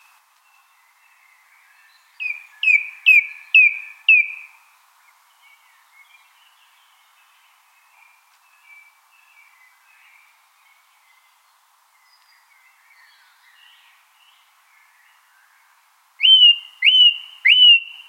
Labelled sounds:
Song Thrush (Turdus philomelos)
- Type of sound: song
- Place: Augsburg, Hugenotten Weg -7brusta.nihol, Germany
- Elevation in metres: 500
- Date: 2016-05-20 19:30